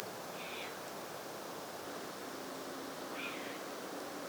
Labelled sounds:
Caspian Tern (Hydroprogne caspia)
- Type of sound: nocturnal flight call
- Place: Tarnos, Landes, Nouvelle-Aquitaine, France
- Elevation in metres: 40
- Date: 2023-08-23 04:50